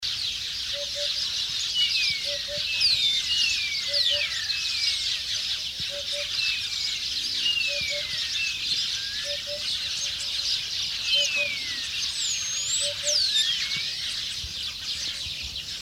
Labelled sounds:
Spotless Starling (Sturnus unicolor)
- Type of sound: song
- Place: Hotel Rural Gran Maestre, 9.2 km W Cabeza del Buey, Extremadura, Spain
- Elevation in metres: 530
- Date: 2014-04-03 07:15
- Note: Houses and garden trees in open country